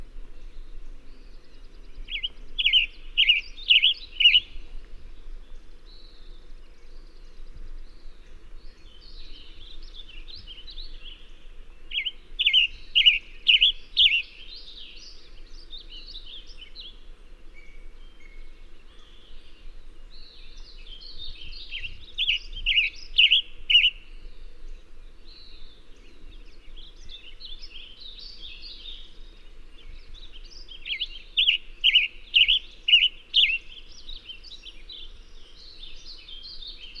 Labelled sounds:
Western Tanager (Piranga ludoviciana)
- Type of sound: song
- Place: Antelope Valley, Sierra County, California, United States
- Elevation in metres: 1500
- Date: 2012-06-21 07:22